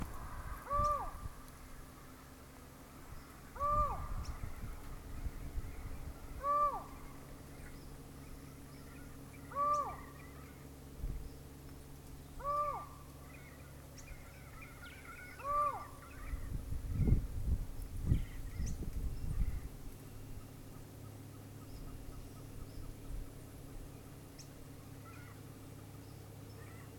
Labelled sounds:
Collared Forest Falcon (Micrastur semitorquatus)
- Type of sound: song
- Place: left bank of Rio Uraricuera, just east of BR-174, Roraima, Brazil
- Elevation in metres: 80
- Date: 2013-02-04 18:10
- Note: Distance to mic. 20m. Natural call at sunset, seen briefly in flight near end of cut. Had been calling about halfway up 10m-high tree in dry seasonally flooded low, dense, thorny gallery forest. Some vehicle and wind noise